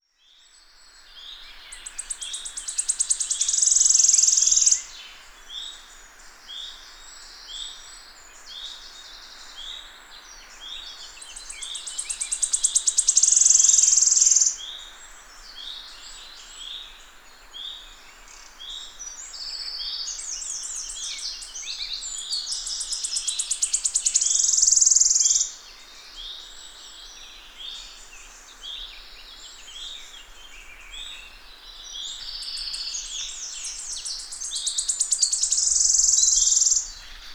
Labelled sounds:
Wood Warbler (Phylloscopus sibilatrix)
- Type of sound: song
- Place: Beddgelert, Gwynedd, Wales, United Kingdom
- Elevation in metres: 50
- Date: 2023-05-24 07:39